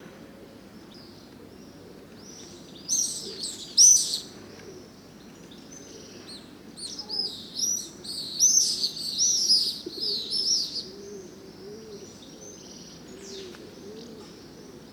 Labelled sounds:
Pallid Swift (Apus pallidus)
- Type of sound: call
- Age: adult
- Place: Tavira, Faro, Portugal
- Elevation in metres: 0
- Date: 2020-04-30 09:00
- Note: Breeding colony, nests on palm trees